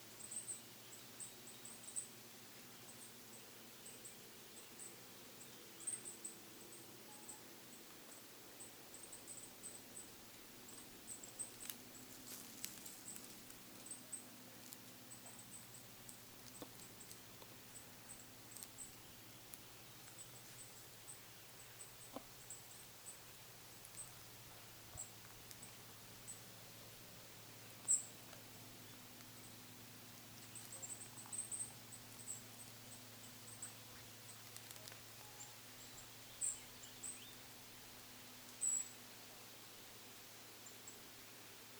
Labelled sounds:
Common Firecrest (Regulus ignicapilla)
- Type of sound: call